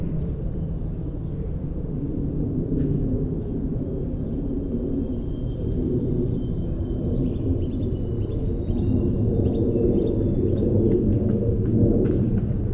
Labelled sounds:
Red Warbler (Cardellina rubra)
- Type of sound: call, plane
- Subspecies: rubra
- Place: Mex DF entrance Desierto de los Leones, Mexico
- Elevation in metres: 2900
- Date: 2016-07-09 09:30